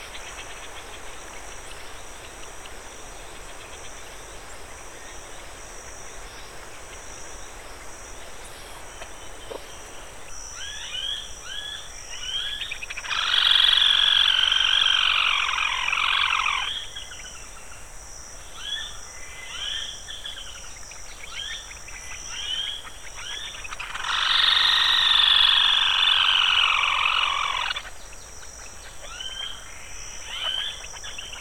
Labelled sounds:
Rufous-sided Crake (Laterallus melanophaius)
- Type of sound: song